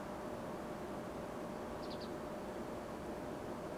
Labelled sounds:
White Wagtail (Motacilla alba)
- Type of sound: nocturnal flight call
- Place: Arrondissement de Meaux (near Mouroux), Seine-et-Marne, Île-de-France, France
- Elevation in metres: 110
- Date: 2024-03-22 03:48